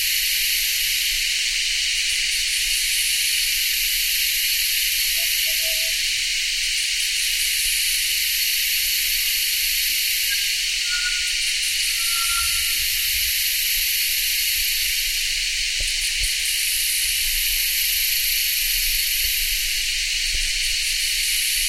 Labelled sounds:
Bornean Black Magpie (Platysmurus aterrimus)
- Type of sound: song
- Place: Planted Forests Zone, Wildlife Buffer, Sarawak, Malaysia
- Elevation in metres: 55
- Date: 2011-03-20 16:00